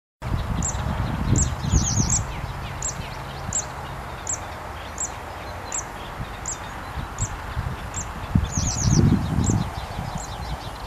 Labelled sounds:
Western Yellow Wagtail (Motacilla flava)
- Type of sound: song
- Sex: male
- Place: La Teste-de-Buch, Gironde, Nouvelle-Aquitaine, France
- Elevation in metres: 0
- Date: 2021-06-03 11:00